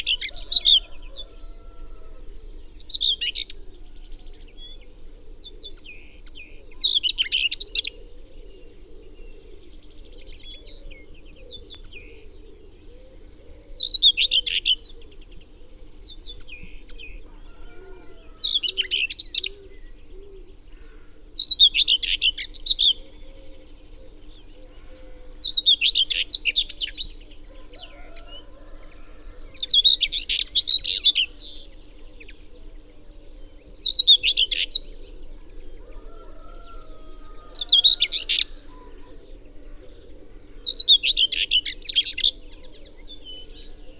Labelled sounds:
Common Whitethroat (Curruca communis)
- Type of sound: song
- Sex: male
- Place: Ryedale District (near Helperthorpe), North Yorkshire, England, United Kingdom
- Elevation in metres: 80
- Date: 2009-05-30 05:12